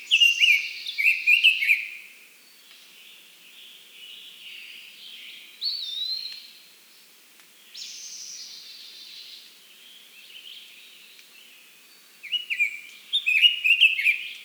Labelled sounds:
Summer Tanager (Piranga rubra)
- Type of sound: song